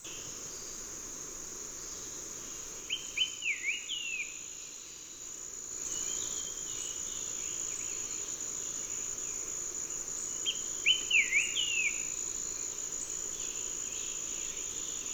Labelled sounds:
Rufous-backed Sibia (Leioptila annectens)
- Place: below Sessni camp, EagleNest, India
- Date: 2004-05-30